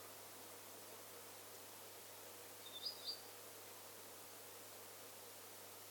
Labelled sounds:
Green Sandpiper (Tringa ochropus)
- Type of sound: nocturnal flight call
- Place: Nijmegen, Nijmegen, Gelderland, Netherlands
- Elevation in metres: 30
- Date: 2020-06-26 02:39